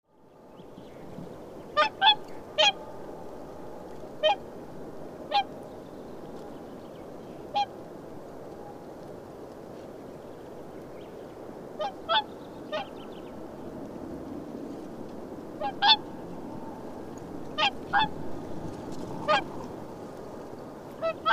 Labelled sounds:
Whooper Swan (Cygnus cygnus)
- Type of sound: alarm call, call
- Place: Huhtilampi, Joensuu, North Karelia, Finland
- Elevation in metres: 160
- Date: 2010-04-14 12:00
- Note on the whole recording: two swans on a field not amused of human activities giving alert calls. Recording Equipment: Telinga Pro7 + Tascam HDP2